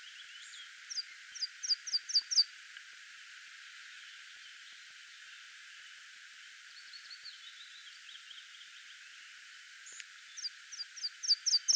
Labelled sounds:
Red-breasted Flycatcher (Ficedula parva)